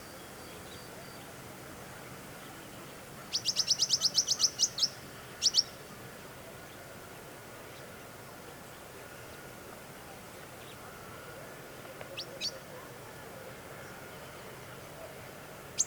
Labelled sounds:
Pin-tailed Whydah (Vidua macroura)